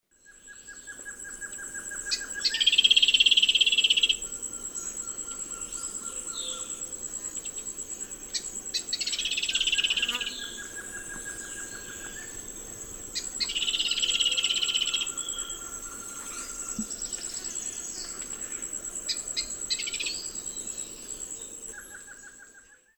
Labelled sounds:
Trilling Gnatwren (Ramphocaenus melanurus)
- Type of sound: song
- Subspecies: rufiventris
- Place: Manabí: Río Ayampe, Ecuador
- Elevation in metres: 50